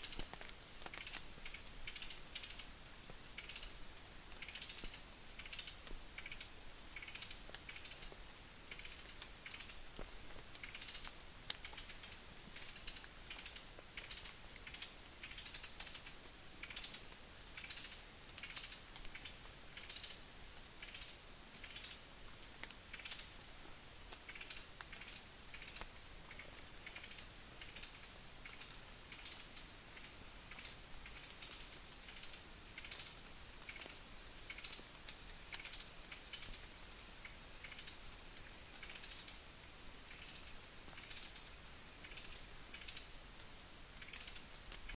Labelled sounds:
Grey-breasted Wood Wren (Henicorhina leucophrys)
- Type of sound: call